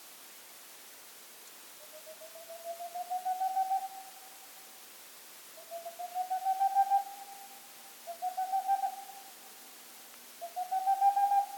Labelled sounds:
Boreal Owl (Aegolius funereus)
- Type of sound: song